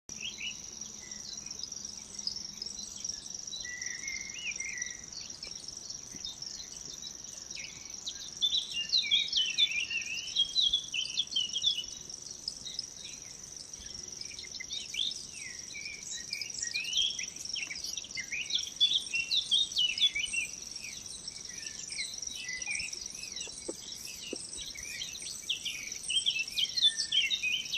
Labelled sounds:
Common Grasshopper Warbler (Locustella naevia)
- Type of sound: song
- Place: Dahme-Spreewald (near Heidesee), Brandenburg, Germany
- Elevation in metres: 30
- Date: 2015-04-30 05:40